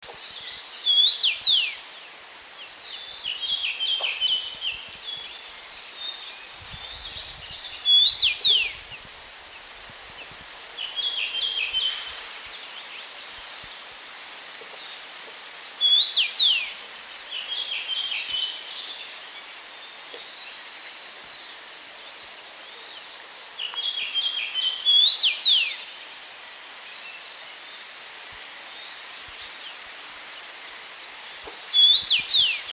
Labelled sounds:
Common Rosefinch (Carpodacus erythrinus)
- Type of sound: song
- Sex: male
- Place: Siikalahti, Parikkala, South Karelia, Finland
- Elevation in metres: 70
- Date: 2015-06-05 07:13